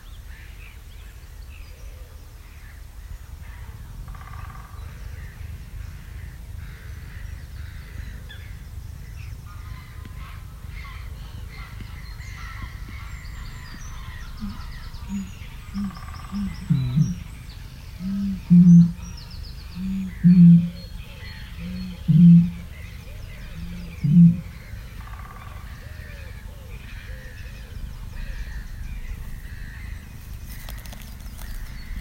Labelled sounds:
Eurasian Bittern (Botaurus stellaris)
- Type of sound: song
- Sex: male
- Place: undisclosed, United Kingdom
- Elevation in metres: 10
- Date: 2020-04-12 08:45